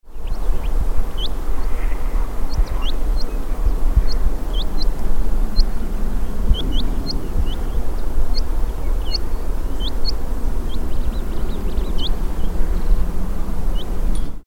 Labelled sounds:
Rufous-Naped Ground-Tyrant (Muscisaxicola rufivertex)
- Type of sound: call?
- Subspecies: occipitalis
- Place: Lake Huacarpay, Cusco, Peru
- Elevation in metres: 3050
- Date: 2009-08-24 07:20